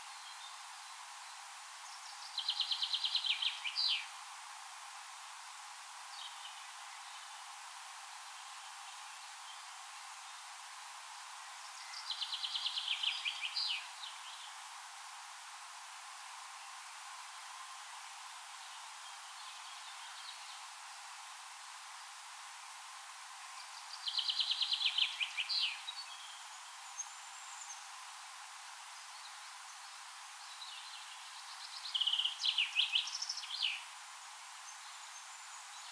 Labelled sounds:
Common Chaffinch (Fringilla coelebs)
- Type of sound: song